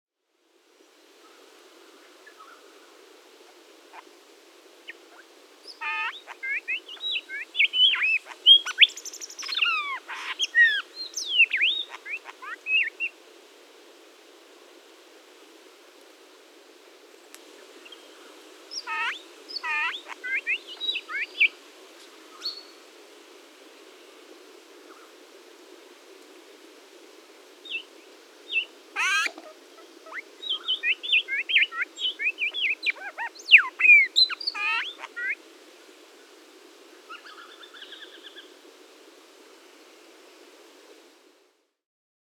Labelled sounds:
Dusky Woodswallow (Artamus cyanopterus)
- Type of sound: song
- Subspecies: cyanopterus
- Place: The Pilliga, New South Wales, Australia
- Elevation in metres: 320
- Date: 2020-06-28 16:30